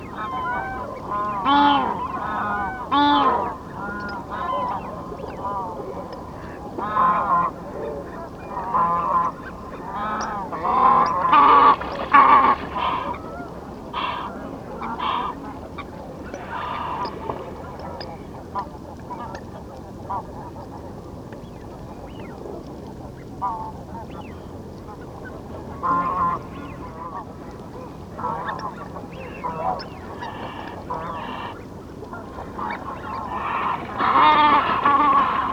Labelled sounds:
Egyptian Goose (Alopochen aegyptiaca)
- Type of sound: alarm call, call, flight call, nocturnal flight call
- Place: Arrondissement de Sarrebourg-Château-Salins (near Tarquimpol), Moselle, Grand Est, France
- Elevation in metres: 220
- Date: 2023-02-12 07:00